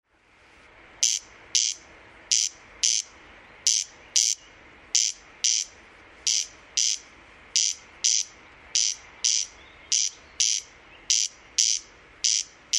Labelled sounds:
Corn Crake (Crex crex)
- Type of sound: song
- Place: Brännkyrka Kyrka (near Stockholm), Stockholm Municipality, Stockholms län, Sweden
- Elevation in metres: 40
- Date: 2020-05-15 14:00